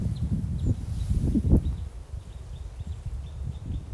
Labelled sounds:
Red Crossbill (Loxia curvirostra)
- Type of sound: flight call
- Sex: female
- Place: East Northamptonshire District, Northamptonshire, England, United Kingdom
- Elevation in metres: 90
- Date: 2023-11-06 10:30
- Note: Flight calls from group of three birds